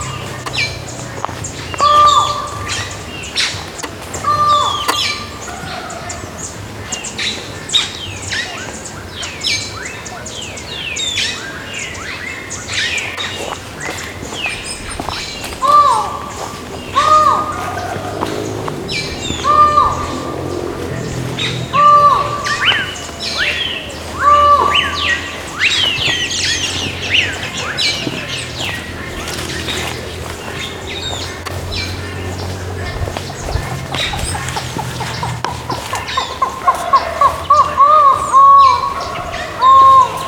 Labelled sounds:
Collared Forest Falcon (Micrastur semitorquatus)
- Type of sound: song